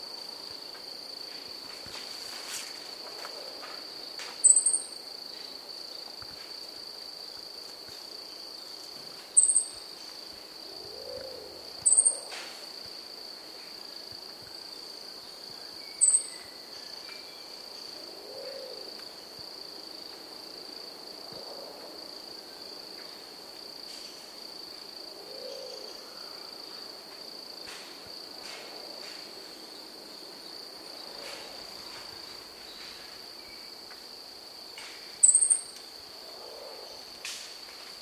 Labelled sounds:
Timor Stubtail (Urosphena subulata)
- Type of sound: call
- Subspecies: advena
- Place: Mt Waiwuli near Letwurung, East Babar, Maluku Barat Daya, Maluku, Indonesia
- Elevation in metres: 240
- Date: 2011-08-13 08:30